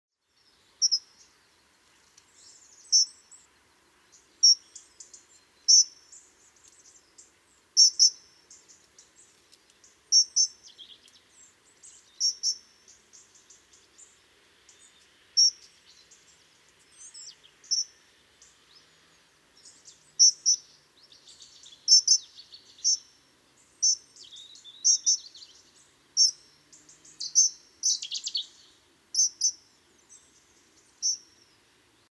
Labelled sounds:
Dunnock (Prunella modularis)
- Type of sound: call
- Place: Groot Rietveld, Kallo, Oost-Vlaanderen, Belgium
- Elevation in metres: 0
- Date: 2020-10-17 10:45